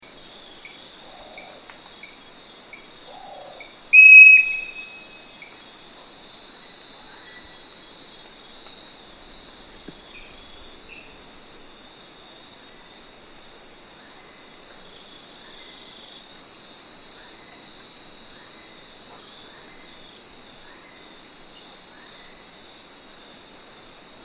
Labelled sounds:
Solomons Frogmouth (Rigidipenna inexpectata)
- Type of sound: call
- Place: Isabel Island - c.250m w of Tiratonga village, Solomon Islands
- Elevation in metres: 520
- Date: 2015-09-21 20:18
- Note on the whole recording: Same individual as XC284287